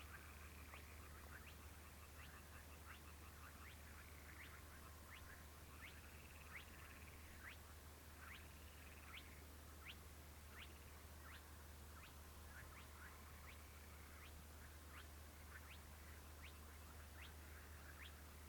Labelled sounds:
Spotted Crake (Porzana porzana)
- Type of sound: song